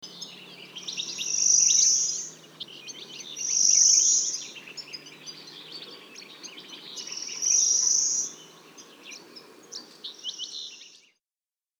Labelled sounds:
Pale Rockfinch (Carpospiza brachydactyla)
- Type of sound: song
- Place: Akçakent, Nizip, Gaziantep, Turkey
- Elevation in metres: 500
- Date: 2000-05-07 10:00